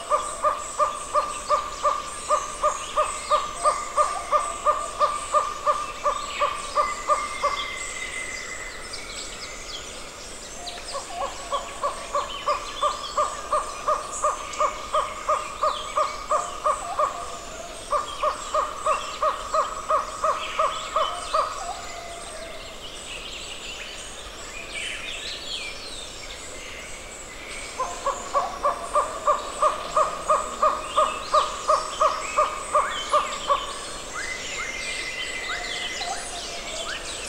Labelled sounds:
Slaty-tailed Trogon (Trogon massena)